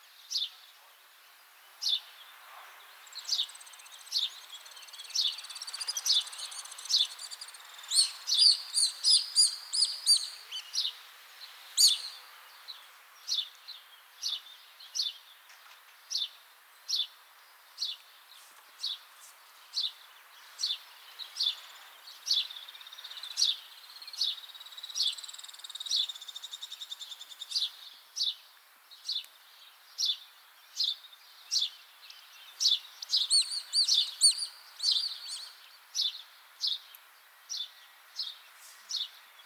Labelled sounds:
Alpine Swift (Tachymarptis melba)
- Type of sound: flight call